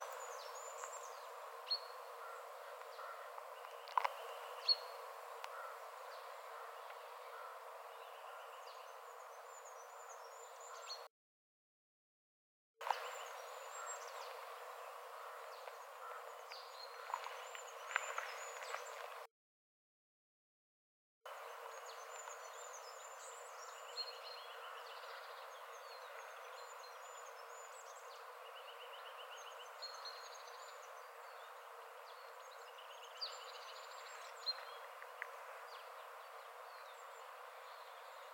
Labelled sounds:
Goldcrest (Regulus regulus)
- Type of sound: call, song
- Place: Bobingen / Schwettinger -in Bayern, Germany
- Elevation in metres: 516
- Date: 2021-02-20